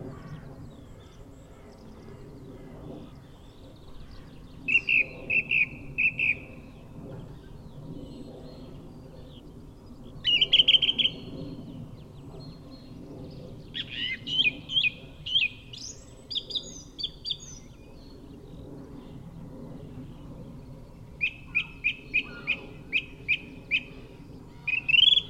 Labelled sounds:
Song Thrush (Turdus philomelos)
- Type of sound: song